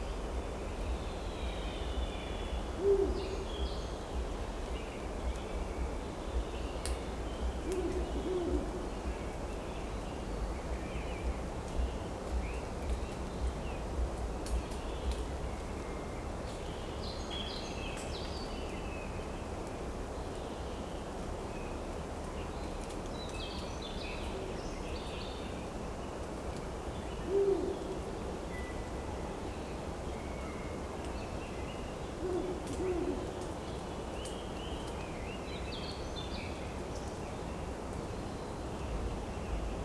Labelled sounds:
Ural Owl (Strix uralensis)